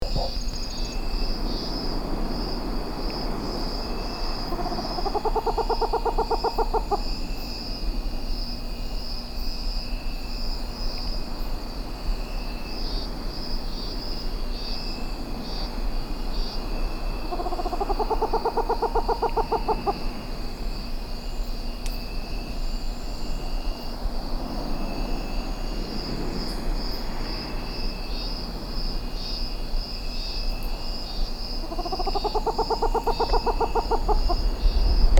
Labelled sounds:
Pacific Screech Owl (Megascops cooperi)
- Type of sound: song
- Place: Guanacaste, Costa Rica
- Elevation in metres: 10
- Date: 2014-07-28 20:30